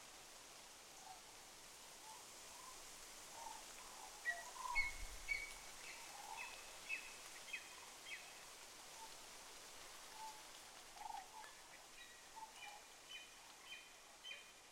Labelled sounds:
Greater Spotted Eagle (Clanga clanga)
- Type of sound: call